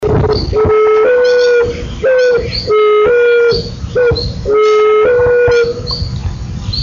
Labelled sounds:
West Peruvian Dove (Zenaida meloda)
- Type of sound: song
- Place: Quebrada Negrahuasi, Laquipampa, Peru
- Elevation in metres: 600
- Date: 2007-12-19 07:00